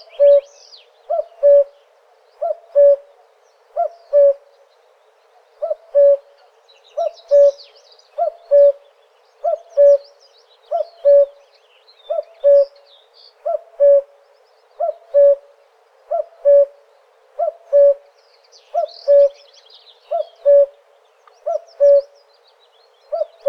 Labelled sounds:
Common Cuckoo (Cuculus canorus)
- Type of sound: song